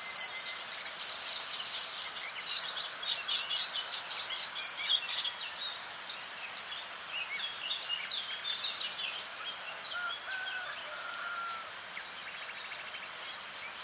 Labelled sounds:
Eastern Olivaceous Warbler (Iduna pallida)
- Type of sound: song